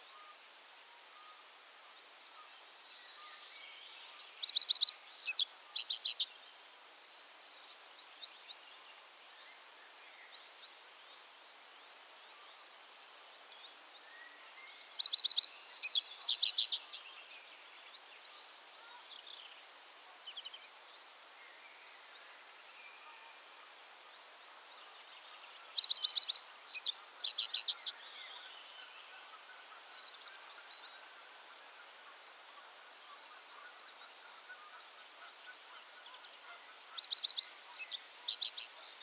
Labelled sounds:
Common Reed Bunting (Emberiza schoeniclus)
- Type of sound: song